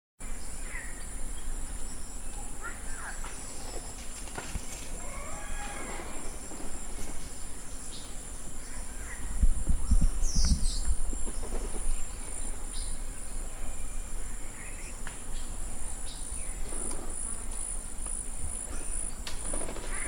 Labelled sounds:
Principe Starling (Lamprotornis ornatus)
- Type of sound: song
- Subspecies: ornatus
- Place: Sao Andrade, Principe, Sao Tome
- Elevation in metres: 60
- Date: 2013-04-24 16:00
- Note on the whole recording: Several individuals were observed raiding nests of Principe Weaver for eggs and/or nestlings